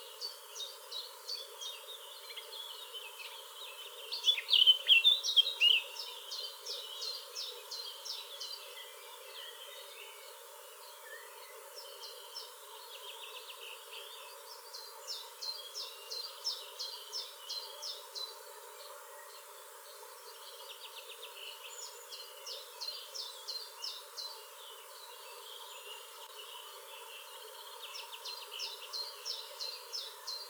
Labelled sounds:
Common Chiffchaff (Phylloscopus collybita)
- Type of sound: song